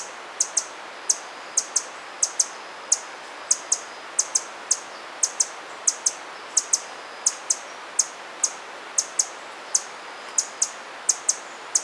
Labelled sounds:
Brown Inca (Coeligena wilsoni)